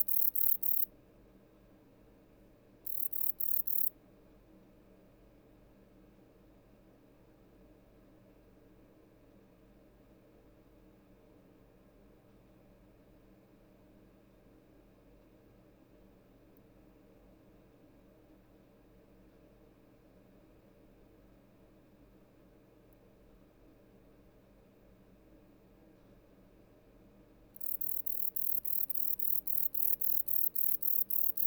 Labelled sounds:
Bicolorana bicolor
- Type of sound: calling song